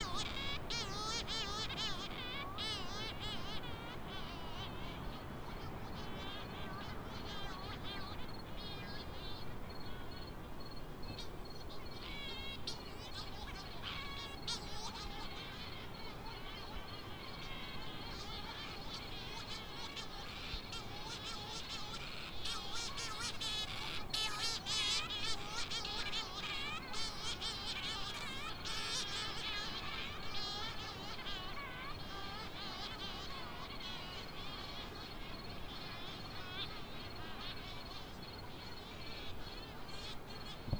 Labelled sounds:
Cory's Shearwater (Calonectris borealis)
- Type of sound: nocturnal flight call, song
- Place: Fajã da Serreta, Angra do Heroísmo, Azores, Portugal
- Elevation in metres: 50
- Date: 2022-04-30 20:36